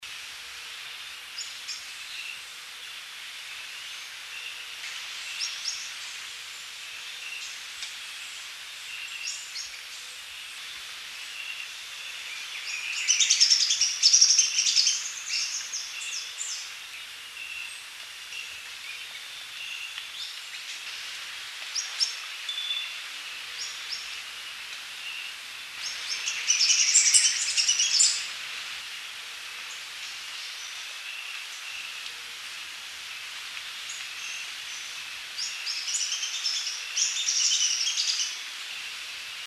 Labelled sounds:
Alagoas Tyrannulet (Phylloscartes ceciliae)
- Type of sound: call, duet
- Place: Fazenda Recanto, Chã Preta, Alagoas, Brazil
- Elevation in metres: 480
- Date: 2004-03-20 6:30
- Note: DCB 470-1